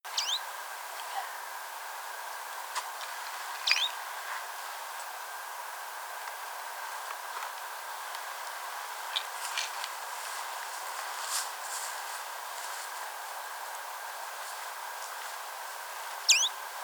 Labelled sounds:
Pallas's Leaf Warbler (Phylloscopus proregulus)
- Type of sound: call
- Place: Baikal Ringing Station, Tankhoy, Irkutsk, Russian Federation
- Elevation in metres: 440
- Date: 2018-05-15 08:46
- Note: Volume increase and high pass filter used